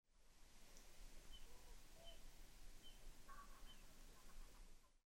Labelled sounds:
Little Ringed Plover (Charadrius dubius)
- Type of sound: call
- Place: Akcja Siemianowka Bird Ringing Station (near Siemianowka), Podlaskie Voivodeship, Poland
- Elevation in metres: 150
- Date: 2020-10-07 22:30